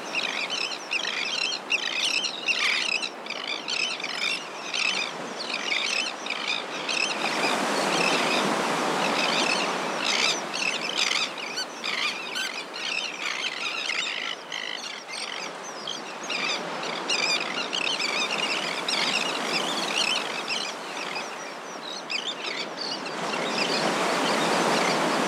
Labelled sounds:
Elegant Tern (Thalasseus elegans)
- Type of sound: call